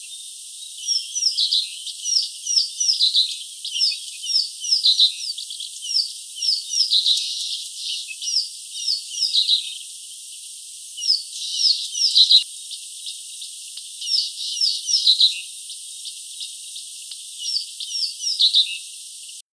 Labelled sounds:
Rattling Cisticola (Cisticola chiniana)
- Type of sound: song
- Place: Arusha Region, Tanzania
- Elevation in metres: 950
- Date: 2018-06-09 13:30